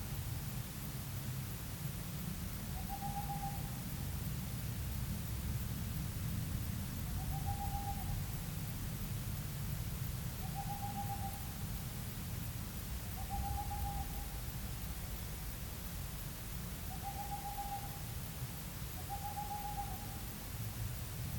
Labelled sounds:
Boreal Owl (Aegolius funereus)